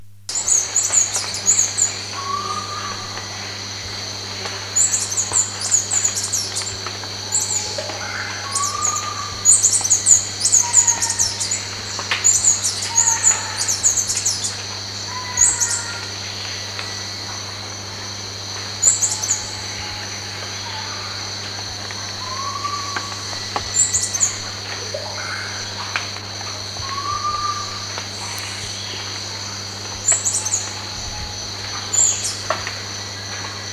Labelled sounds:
Pale-tailed Barbthroat (Threnetes leucurus)
- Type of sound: song
- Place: Yasuni Research Station, Ecuador
- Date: 2002-09-27 08:00
- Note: Perch height 1 m. Distance to mike: 4 m. Response to playback. Bird approached on playback. series of high-pitched songs after pbk. Habitat: Evergreen lowland forest, Terra firme forest, Ridge-top. Ref: EC03B15